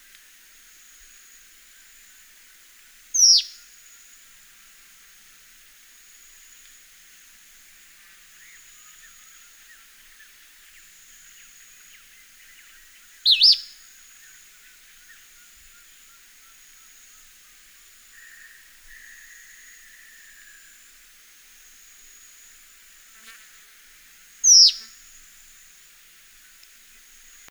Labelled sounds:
Greenish Elaenia (Myiopagis viridicata)
- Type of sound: canto